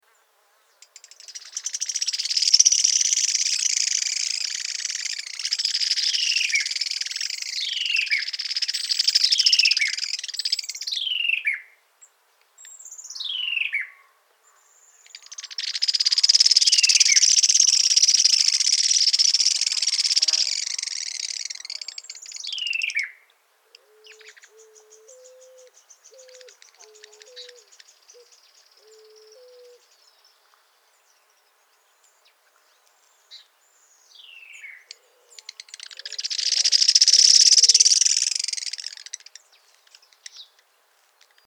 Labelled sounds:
Necklaced Spinetail (Synallaxis stictothorax)
- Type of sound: song
- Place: Chao, Trujillo, Peru
- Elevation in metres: 20
- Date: 2010-01-12 06:50